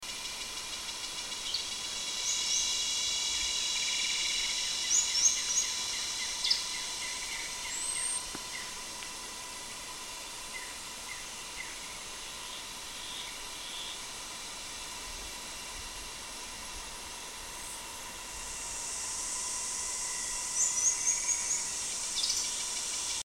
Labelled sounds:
Philippine Leaf Warbler (Phylloscopus olivaceus)
- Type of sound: call
- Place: Mindanao: Bislig; PICOP, Philippines
- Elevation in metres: 100
- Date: 2010-04-19